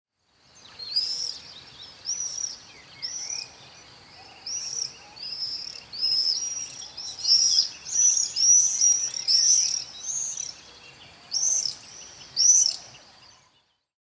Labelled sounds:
Common Swift (Apus apus)
- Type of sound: flight call
- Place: Cordes-sur-Ciel, Tarn, Occitanie, France
- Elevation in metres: 280
- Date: 2022-05-21 19:50
- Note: High-pass filtered. fr-2 + clippy em272